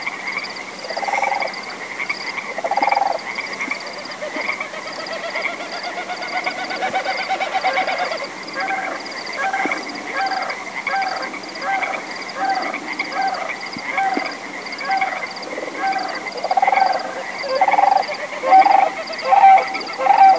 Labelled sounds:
Sandhill Crane (Antigone canadensis)
- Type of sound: call
- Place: Ferench Glen, Harney County, Oregon, United States
- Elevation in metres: 1300
- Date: 2016-05-14 21:00
- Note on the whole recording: Both birds were in a grassy field, neither was seen as it was after dark